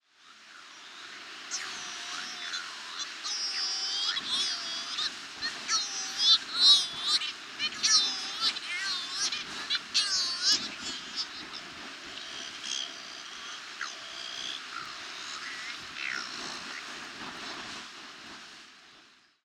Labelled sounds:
Scopoli's Shearwater (Calonectris diomedea)
- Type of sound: call
- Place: Bonifacio, Corse-du-Sud, Corse, France
- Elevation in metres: 10
- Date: 2021-06-29 00:30